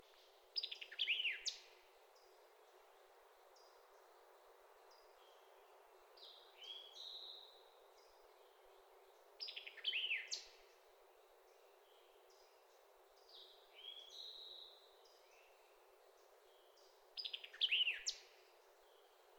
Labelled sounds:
White-eyed Vireo (Vireo griseus)
- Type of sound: song
- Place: Bear Hollow Mountain WMA, Franklin County, Tennessee, United States
- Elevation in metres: 537
- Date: 2007-04-27 18:34